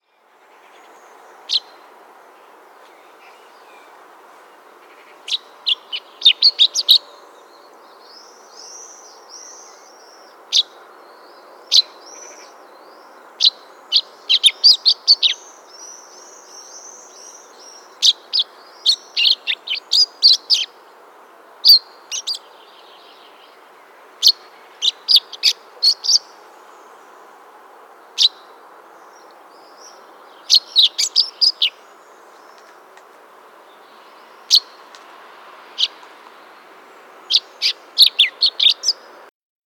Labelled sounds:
Common Chaffinch (Fringilla coelebs)
- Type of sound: song
- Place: Hägendorf, Olten, Solothurn, Switzerland
- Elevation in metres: 500
- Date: 2017-07-08 06:50